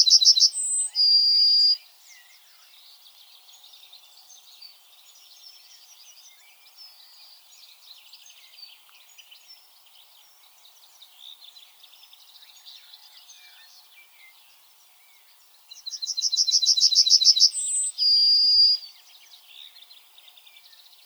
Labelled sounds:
Yellowhammer (Emberiza citrinella)
- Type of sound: song